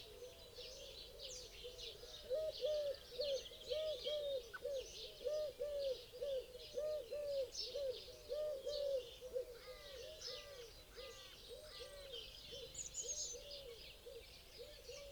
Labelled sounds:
Eurasian Collared Dove (Streptopelia decaocto)
- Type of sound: call
- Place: Ryedale District (near Helperthorpe), North Yorkshire, England, United Kingdom
- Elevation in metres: 80
- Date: 2017-04-22 05:58
- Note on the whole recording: Collared dove call ... not filtered ... binaural dummy head ... background noise